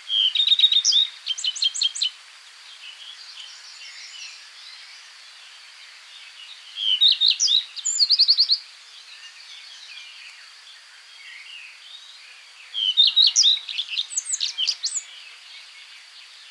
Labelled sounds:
Common Redstart (Phoenicurus phoenicurus)
- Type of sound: song